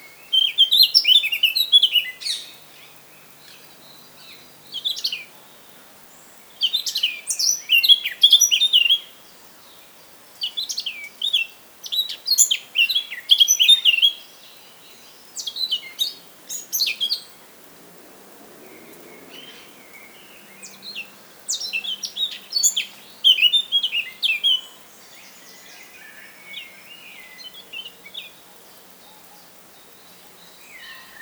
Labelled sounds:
Eurasian Blackcap (Sylvia atricapilla)
- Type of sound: song
- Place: Ville-d'Avray, Hauts-de-Seine, Île-de-France, France
- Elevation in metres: 130
- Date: 2020-04-26 18:30